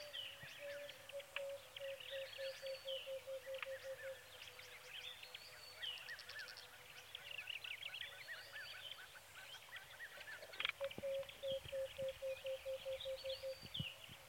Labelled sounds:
Emerald-spotted Wood Dove (Turtur chalcospilos)
- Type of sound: song
- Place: Usambara foothills, Mtae, Tanzania
- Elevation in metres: 750
- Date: 2011-12-08 07:00
- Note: Shrub near dry riverbed